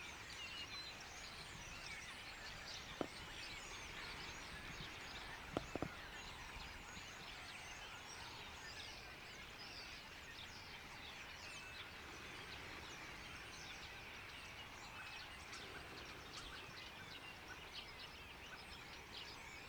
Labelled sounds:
Common Starling (Sturnus vulgaris)